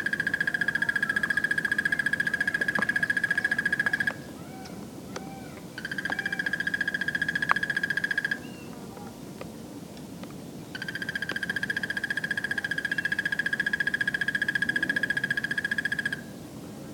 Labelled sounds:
Crested Barbet (Trachyphonus vaillantii)
- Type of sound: song